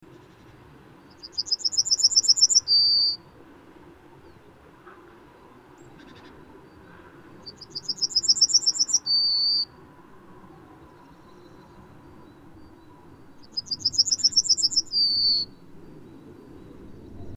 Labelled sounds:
Yellowhammer (Emberiza citrinella)
- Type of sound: song
- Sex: male
- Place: Supraśl, Podlaskie Voivodeship, Poland
- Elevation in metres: 130
- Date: 2014-03-14 11:00
- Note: windy weather